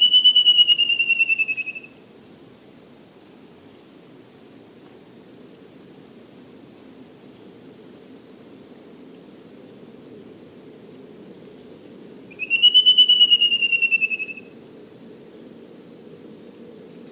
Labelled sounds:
Slaty-crowned Antpitta (Grallaricula nana)